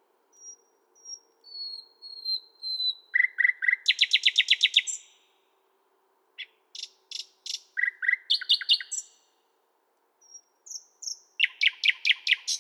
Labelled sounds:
Common Nightingale (Luscinia megarhynchos)
- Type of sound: song